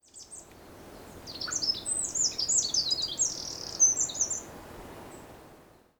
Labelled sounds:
Eurasian Wren (Troglodytes troglodytes)
- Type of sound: song
- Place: Forêt de Rafraf, Rafraf, Ras Jebel, Gouvernorat de Bizerte, Tunisia
- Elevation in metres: 40
- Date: 2015-11-12 09:10